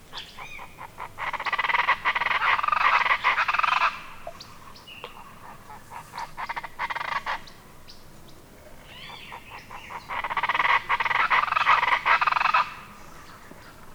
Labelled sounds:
West Mexican Chachalaca (Ortalis poliocephala)
- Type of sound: song